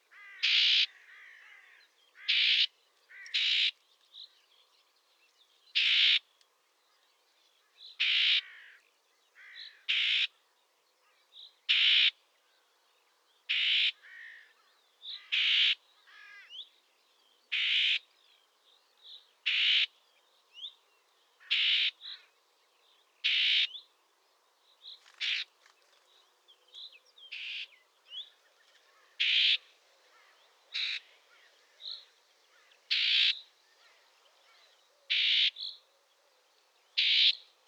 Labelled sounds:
Common Whitethroat (Curruca communis)